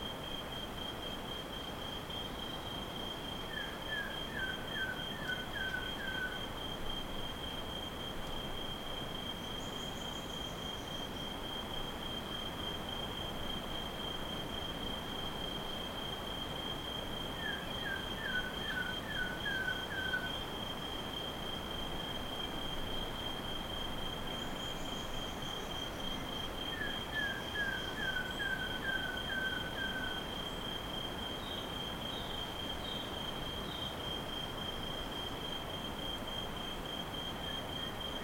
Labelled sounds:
Gorgeted Wood Quail (Odontophorus strophium)
- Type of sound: call